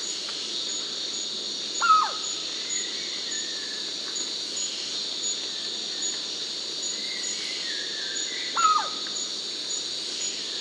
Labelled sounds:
Bornean Banded Pitta (Hydrornis schwaneri)
- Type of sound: song